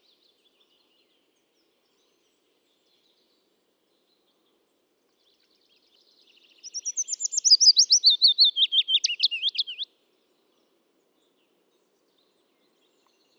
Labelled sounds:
Willow Warbler (Phylloscopus trochilus)
- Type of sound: song